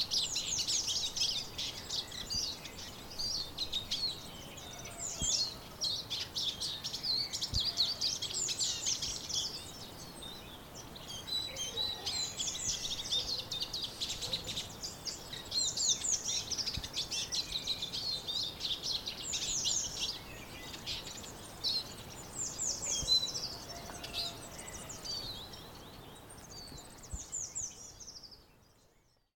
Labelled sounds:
Eurasian Siskin (Spinus spinus)
- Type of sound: song